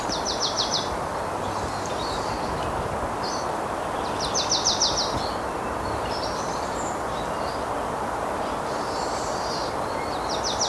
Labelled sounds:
Marsh Tit (Poecile palustris)
- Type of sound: song
- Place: Mölndal, Mölndal Municipality, Västra Götalands län, Sweden
- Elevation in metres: 30
- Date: 2021-11-03 09:00